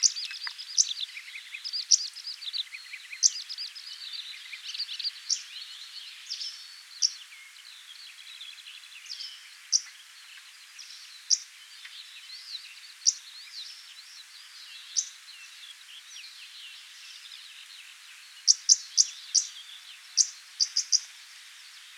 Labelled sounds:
Corn Bunting (Emberiza calandra)
- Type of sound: call
- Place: Gedser, Gedser bird observatory and ringing station (GFU), Denmark
- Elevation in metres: 2
- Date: 2010-04-04 06:51
- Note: Towards end the bird takes of and the call notes increases while flying. Male of the local and rare breeding pair (possible first breeding pair ever - or since long back). High pass filter used